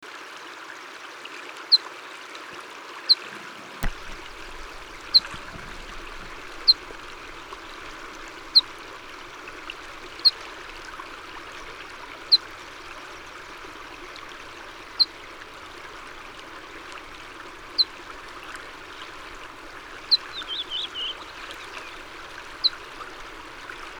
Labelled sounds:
Red-throated Pipit (Anthus cervinus)
- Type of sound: alarm call
- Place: Norway Berlevåg, Finnmark, Norway
- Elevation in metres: 240
- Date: 2004-06-19